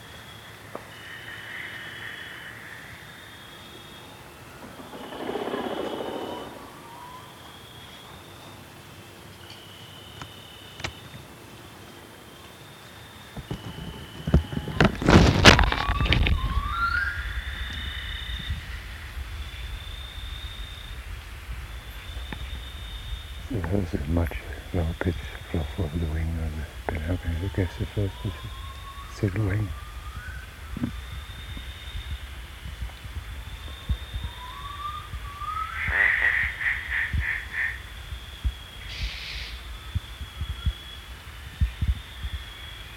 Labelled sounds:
Sickle-winged Guan (Chamaepetes goudotii)
- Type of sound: call